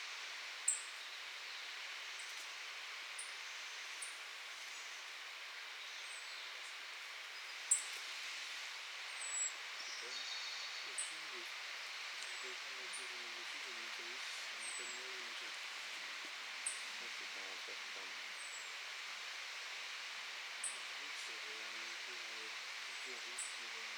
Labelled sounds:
Black-faced Bunting (Emberiza spodocephala)
- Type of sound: call